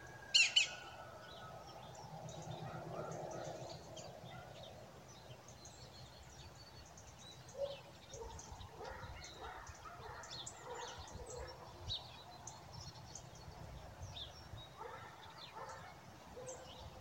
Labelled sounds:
European Green Woodpecker (Picus viridis)
- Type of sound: call